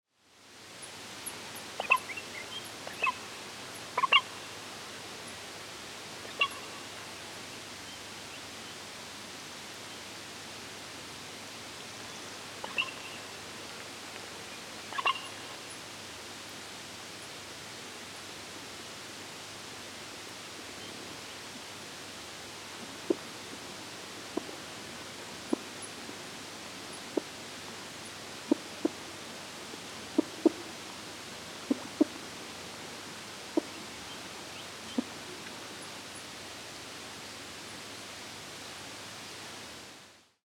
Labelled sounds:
Black-tailed Nativehen (Tribonyx ventralis)
- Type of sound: call
- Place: Mount Wood Homestead area, Sturt NP, New South Wales, Australia
- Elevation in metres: 130
- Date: 2020-08-27 23:30
- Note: Squeaking calls at beginning of cut from a bird in the background, followed by some soft clucking from a bird closer to the microphones